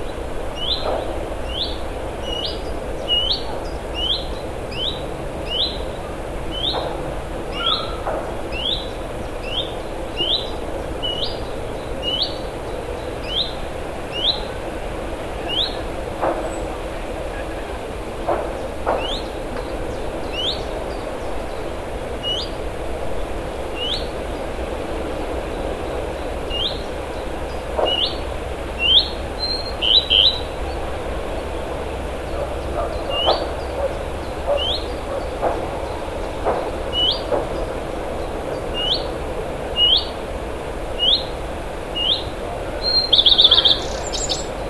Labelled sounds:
Common Redstart (Phoenicurus phoenicurus)
- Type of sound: call